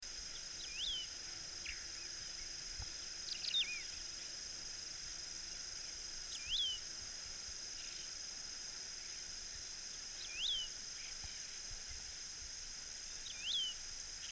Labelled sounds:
Wedge-tailed Grass Finch (Emberizoides herbicola)
- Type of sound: song
- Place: Cedro - Santa Cruz Cabrália, Bahia, Brazil
- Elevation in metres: 170
- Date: 2012-05-11 06:30